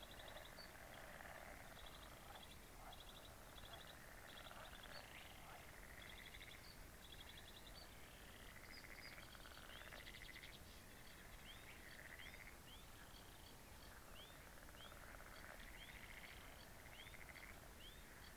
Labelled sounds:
Baillon's Crake (Zapornia pusilla)
- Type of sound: song